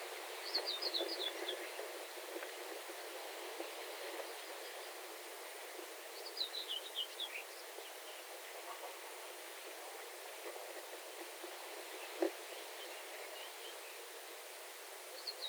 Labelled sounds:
Common Whitethroat (Curruca communis)